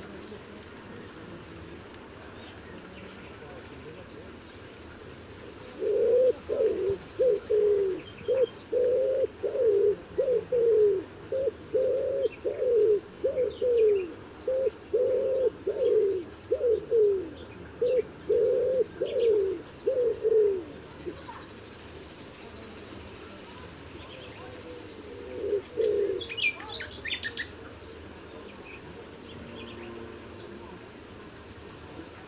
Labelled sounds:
Common Wood Pigeon (Columba palumbus)
- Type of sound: song